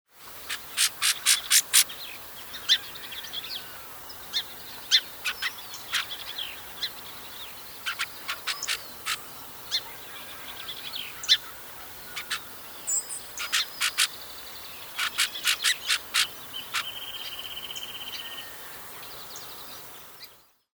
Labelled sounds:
Song Sparrow (Melospiza melodia)
- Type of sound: call
- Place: Bird and Butterfly Garden, Tijuana River Valley Regional Park, San Diego Co, California, United States
- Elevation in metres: 10
- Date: 2021-09-05 07:22
- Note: "dzweet" and "chimp" calls